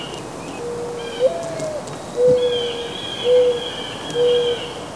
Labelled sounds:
Mourning Dove (Zenaida macroura)
- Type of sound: song
- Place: Dot & Brooks Evert Trail, Burlington County, NJ, United States
- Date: 1996-04-18